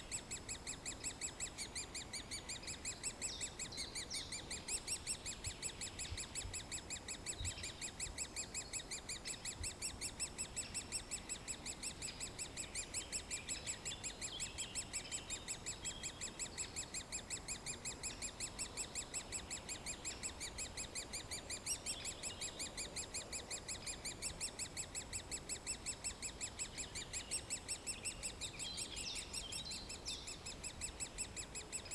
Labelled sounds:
Great Spotted Woodpecker (Dendrocopos major)